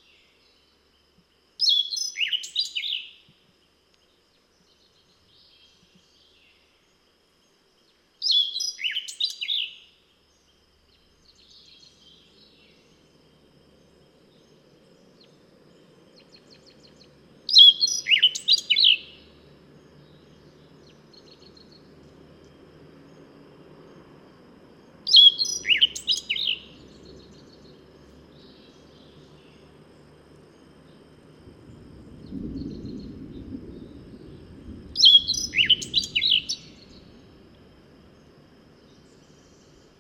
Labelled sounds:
Orange-billed Nightingale-Thrush (Catharus aurantiirostris)
- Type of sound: song